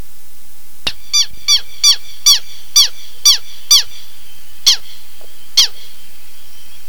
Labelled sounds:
Southern Lapwing (Vanellus chilensis)
- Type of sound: alarm call
- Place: Parque Regional Barbas-Bremen, Filandia, Quindio. Sector Barbas, Colombia
- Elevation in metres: 1900
- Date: 2008-01-14 05:50
- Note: Ref: OHM021A 1254